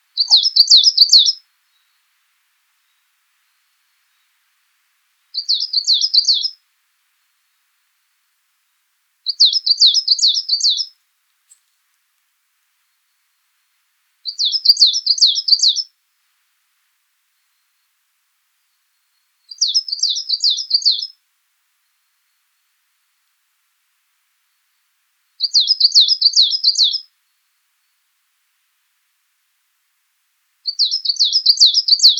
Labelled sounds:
Coal Tit (Periparus ater)
- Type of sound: song
- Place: Gmina Łabowa (near Krynica-Zdrój), nowosądecki, Małopolskie, Poland
- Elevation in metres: 800
- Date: 2021-04-02 12:30